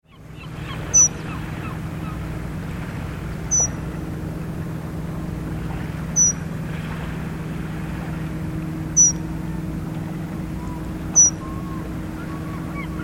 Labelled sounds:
Dunnock (Prunella modularis)
- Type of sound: call
- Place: Enseada de Espiñeiro, Arousa, Pontevedra, Galicia, Spain
- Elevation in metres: 0
- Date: 2021-08-21 11:00